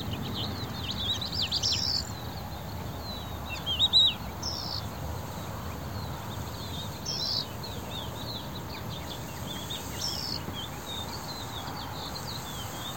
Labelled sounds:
Crested Lark (Galerida cristata)